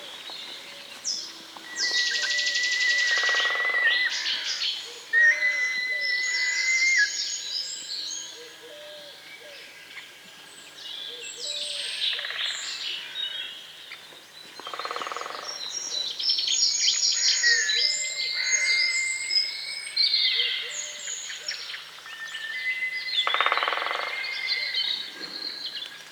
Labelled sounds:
Red Kite (Milvus milvus)
- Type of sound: call
- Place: Aghione, Haute-Corse, Corse, France
- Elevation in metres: 70
- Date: 2019-04-07 06:30